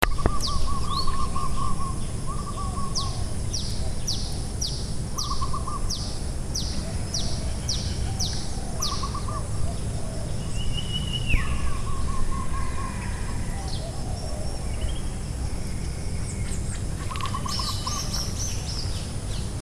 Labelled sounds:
Zebra Dove (Geopelia striata)
- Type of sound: song
- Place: Thailand Nai Yang Beach National Park, Thailand
- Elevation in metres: 0
- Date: 2011-04-28